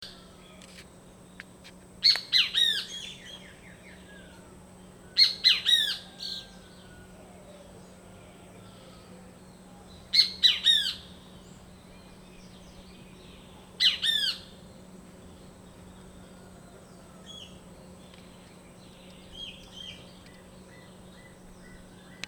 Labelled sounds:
Great Kiskadee (Pitangus sulphuratus)
- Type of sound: song
- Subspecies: sulphuratus
- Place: Puerto Asís, Puerto Asís, Putumayo, Colombia
- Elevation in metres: 260
- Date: 2016-01-22 11:43
- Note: This recording was made from a window near to a Mango tree. The bird was perched over a branch at canopy level